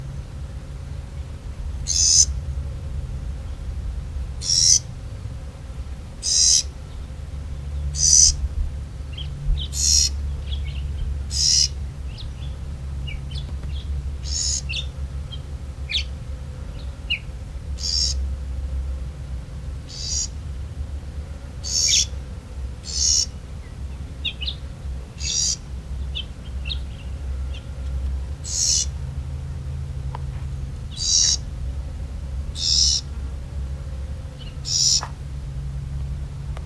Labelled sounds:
Bewick's Wren (Thryomanes bewickii)
- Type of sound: call
- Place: Sotoltepec, Chignautla, Puebla, Mexico
- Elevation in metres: 2800
- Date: 2021-08-06 09:30